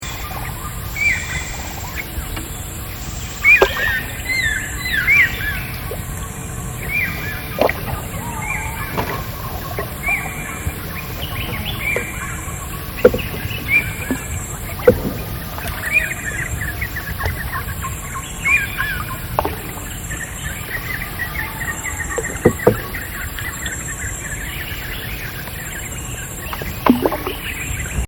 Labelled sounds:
Stork-billed Kingfisher (Pelargopsis capensis)
- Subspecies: innominata
- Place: Pematanggadung, West Kalimantan, Borneo, Indonesia
- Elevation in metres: 10
- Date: 2008-12-04 5:55